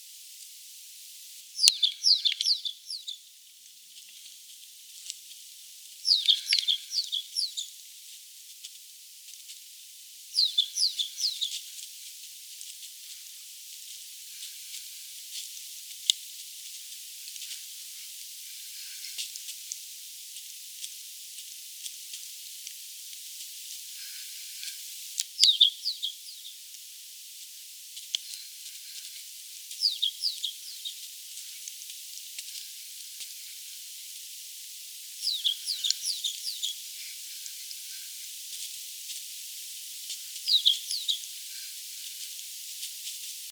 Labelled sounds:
New Zealand Pipit (Anthus novaeseelandiae)
- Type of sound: song